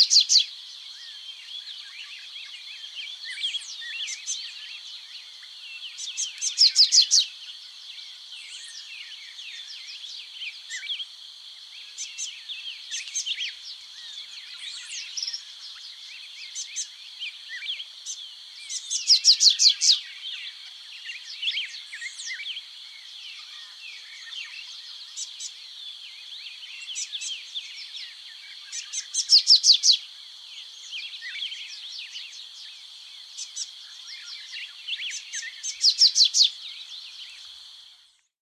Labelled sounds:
Drab Seedeater (Sporophila simplex)
- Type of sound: song